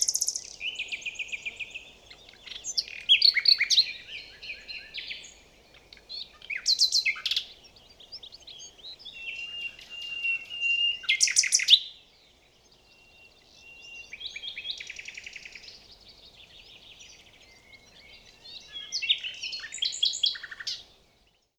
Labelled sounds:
Common Nightingale (Luscinia megarhynchos)
- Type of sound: song